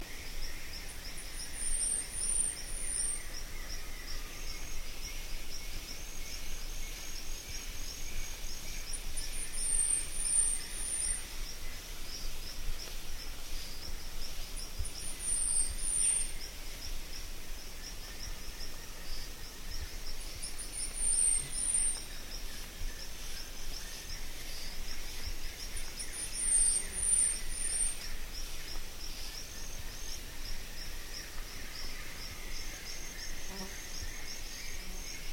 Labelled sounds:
Pectoral Sparrow (Arremon taciturnus)
- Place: Amazonia Lodge, Alto Madre de Dios, Peru
- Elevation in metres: 650
- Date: 2004-12-04 05:00
- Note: edge of Gerynium. Distance to observer: 5 m. Perch height: 2 m. Tape counter: 679